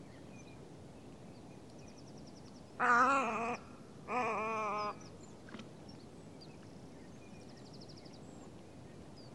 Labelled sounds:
Little Egret (Egretta garzetta)
- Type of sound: call
- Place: Ballyvoge, Cork, County Cork, Ireland
- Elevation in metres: 50
- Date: 2022-03-25 06:30